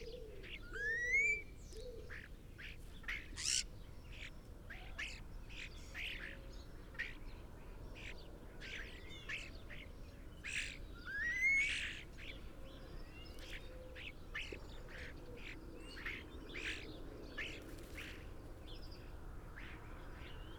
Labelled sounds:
Common Starling (Sturnus vulgaris)